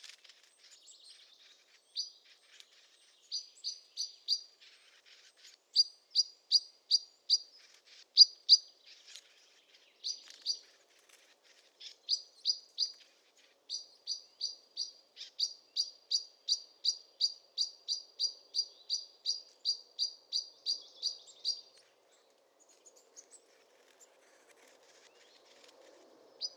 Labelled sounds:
European Pied Flycatcher (Ficedula hypoleuca)